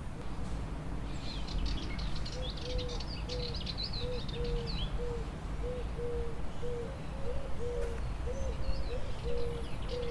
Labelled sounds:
Sardinian Warbler (Curruca melanocephala)